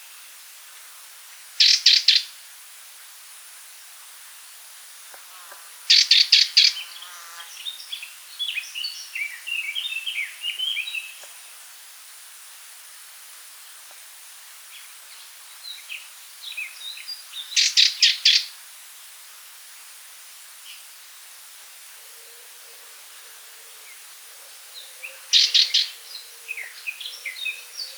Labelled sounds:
Sardinian Warbler (Curruca melanocephala)
- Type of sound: alarm call